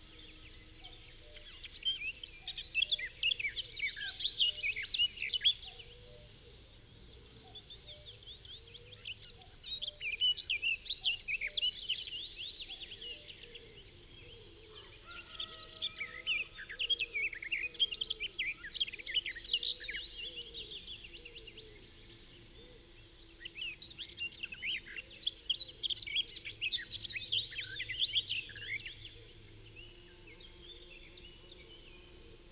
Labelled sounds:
Garden Warbler (Sylvia borin)
- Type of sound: song